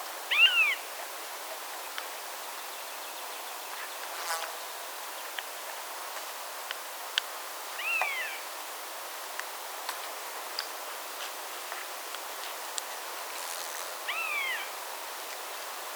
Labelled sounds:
Siberian Jay (Perisoreus infaustus)
- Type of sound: call
- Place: Baikal Ringing Station, Tankhoy, Irkutsk, Russian Federation
- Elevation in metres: 440
- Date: 2018-06-09 09:01
- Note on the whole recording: Volume increase and high pass using Audacity. Also. Have cut away noise